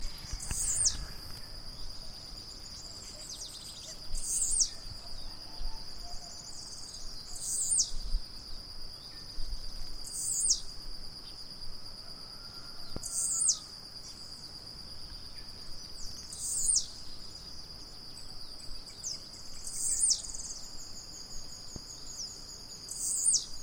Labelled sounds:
Blue-black Grassquit (Volatinia jacarina)
- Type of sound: flight call
- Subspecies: peruviensis
- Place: Mindo, Pichincha, Ecuador
- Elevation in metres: 1200
- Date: 2012-04-01